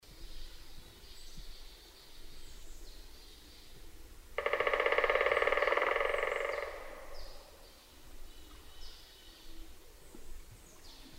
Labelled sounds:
Grey-headed Woodpecker (Picus canus)
- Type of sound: drumming
- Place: Gmina Goniądz (near Kapice), Grajewo County, Podlaskie Voivodeship, Poland
- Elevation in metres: 110
- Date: 2022-03-11 06:00